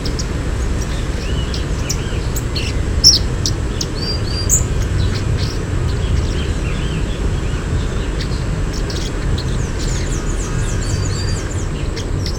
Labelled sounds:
Scaly-breasted Hummingbird (Phaeochroa cuvierii)
- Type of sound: song